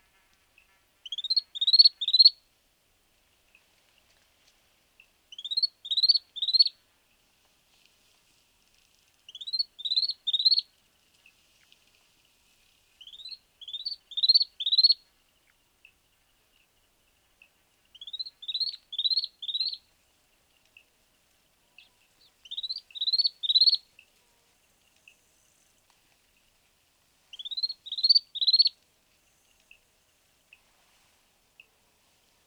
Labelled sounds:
Mouse-colored Thistletail (Asthenes griseomurina)
- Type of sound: call